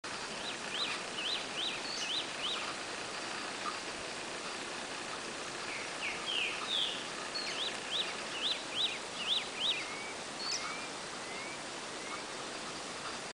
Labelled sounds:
Grey-eyed Greenlet (Hylophilus amaurocephalus)
- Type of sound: song
- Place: Santa Bárbara - MG. Caraça, Brazil
- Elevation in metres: 1100
- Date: 2008-10-11 10:05